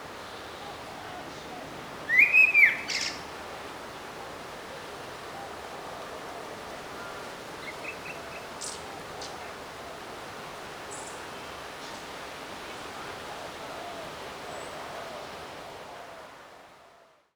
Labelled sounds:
Black-breasted Thrush (Turdus dissimilis)